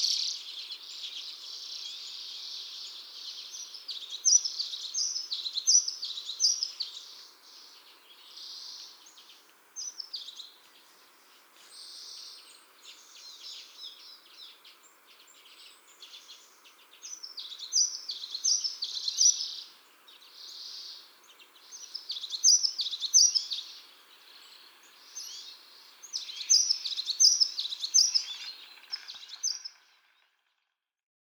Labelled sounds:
European Crested Tit (Lophophanes cristatus)
- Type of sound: song